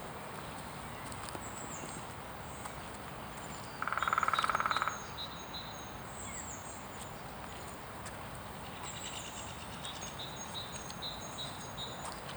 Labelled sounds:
Lesser Spotted Woodpecker (Dryobates minor)
- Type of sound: drumming